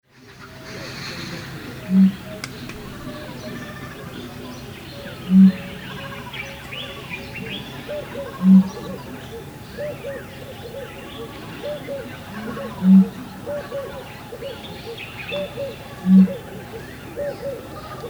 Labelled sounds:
Abyssinian Ground Hornbill (Bucorvus abyssinicus)
- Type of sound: song
- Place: Wassadou, Tambacounda, Senegal
- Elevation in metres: 10
- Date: 2018-12-28 07:00
- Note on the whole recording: Songs from a distant, unseen bird on the other side of the river, given shortly after dawn